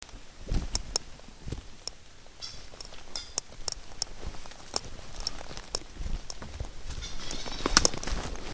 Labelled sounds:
Grass-green Tanager (Chlorornis riefferii)
- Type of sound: call
- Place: Alto Cantagallos, San Vicente, Yariguies, Santander, 06°49’N, 73°22, Colombia
- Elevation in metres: 2400